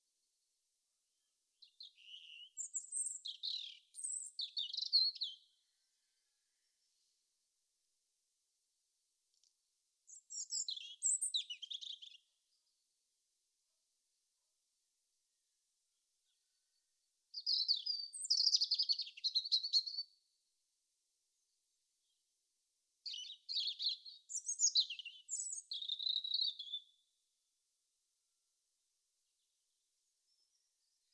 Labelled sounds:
European Robin (Erithacus rubecula)
- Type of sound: song